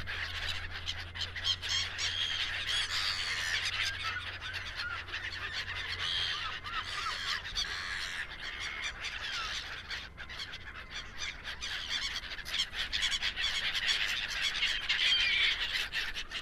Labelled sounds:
Black-headed Gull (Chroicocephalus ridibundus)